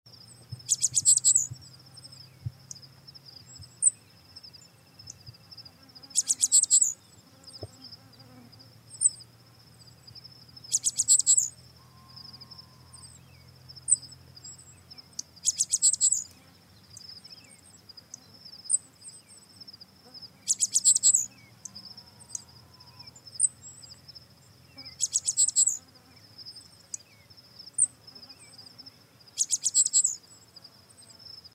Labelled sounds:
Black-masked Finch (Coryphaspiza melanotis)
- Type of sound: song
- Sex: male
- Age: adult
- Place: Patrocínio, Minas Gerais State, Brazil
- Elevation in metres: 950
- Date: 2022-03-26 06:00